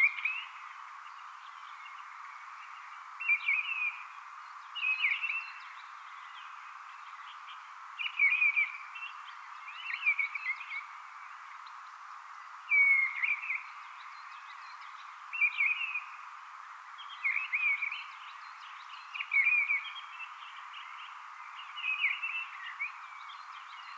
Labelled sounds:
Mistle Thrush (Turdus viscivorus)